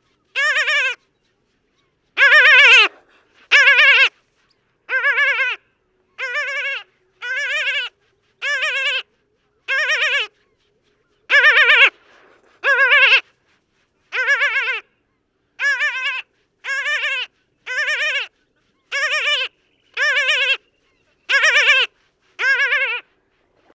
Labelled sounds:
Pomarine Jaeger (Stercorarius pomarinus)
- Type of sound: alarm call